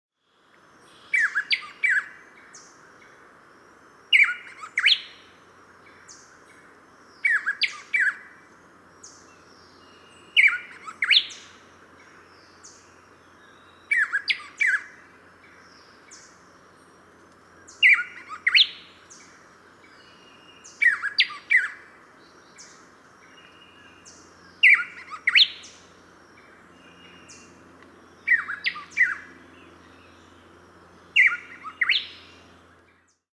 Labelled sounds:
Rosy Thrush-tanager (Rhodinocichla rosea)
- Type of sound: song
- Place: Metropolitan Park, Panama city, Panama
- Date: 2015-02-24 6:00